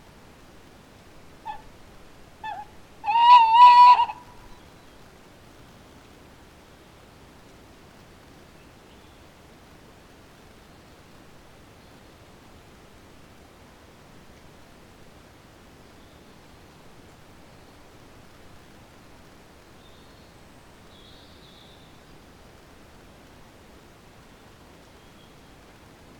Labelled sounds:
Tawny Owl (Strix aluco)
- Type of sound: song